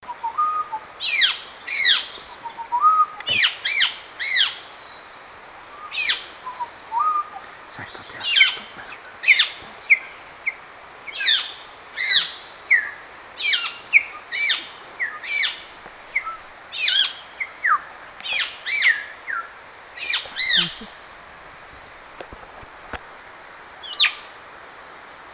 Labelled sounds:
Sao Tome Oriole (Oriolus crassirostris)
- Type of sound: song
- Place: Bom Successo, Sao Tome
- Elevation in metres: 1200
- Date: 2016-07-31 10:00
- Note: The low pitched calls are the oriole